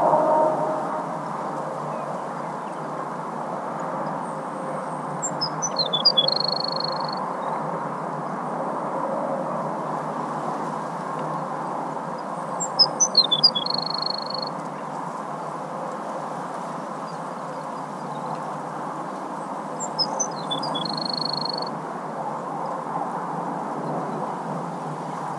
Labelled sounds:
Baird's Sparrow (Centronyx bairdii)
- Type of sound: song